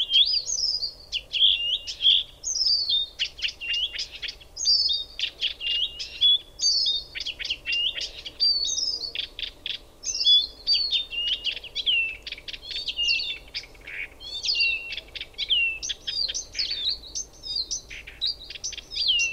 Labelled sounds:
Blyth's Reed Warbler (Acrocephalus dumetorum)